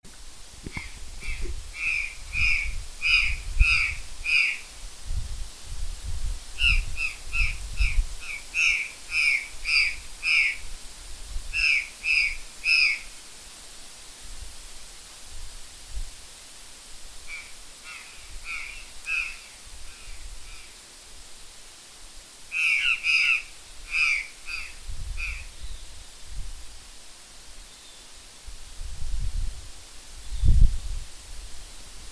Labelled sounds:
Curl-crested Jay (Cyanocorax cristatellus)
- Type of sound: song
- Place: Rio Quartel, Linhares, Espírito Santo, Brazil
- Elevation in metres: 20
- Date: 2019-03-13 16:00